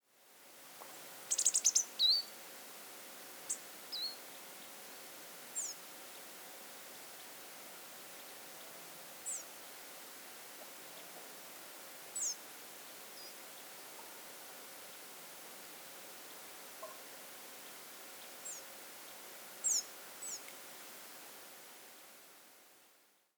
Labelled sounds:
Coal Tit (Periparus ater)
- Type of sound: alarm call, call
- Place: Gemeinde Bürserberg (near Bürserberg), Bludenz District, Vorarlberg, Austria
- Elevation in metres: 1400
- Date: 2022-11-07 14:30
- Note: subalpine coniferous forest / pasture ("Alpgebiet") ZOOM H4n Pro HPF 1000Hz - 6 dB